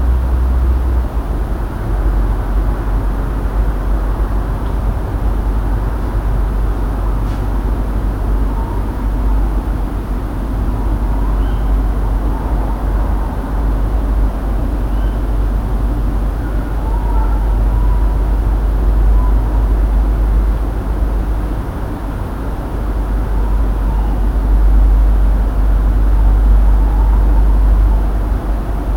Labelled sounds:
Tawny Owl (Strix aluco)
- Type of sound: call